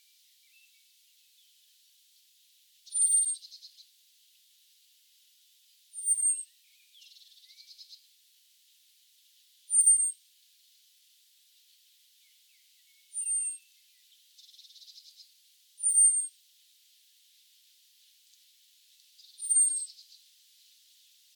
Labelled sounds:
Common Blackbird (Turdus merula)
- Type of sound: whistle